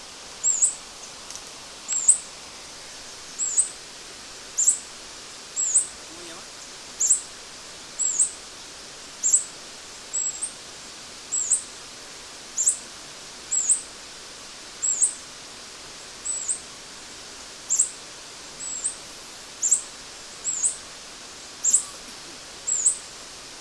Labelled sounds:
White-throated Daggerbill (Schistes albogularis)
- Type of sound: song
- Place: Ibague, Tolima, Colombia
- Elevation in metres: 2200
- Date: 2022-04-15 13:25